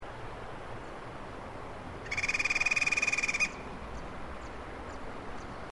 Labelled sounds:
Andean Flicker (Colaptes rupicola)
- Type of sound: song
- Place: Road to Celendín, Cajamarca, Peru
- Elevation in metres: 3300
- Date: 2011-05-12 15:32
- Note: We'd stopped somewhere along the road as the bird flew by. Ag/ranch area, heavily deforested. Only one iteration of the rattle call before it departed its temporary perch on a nearby snag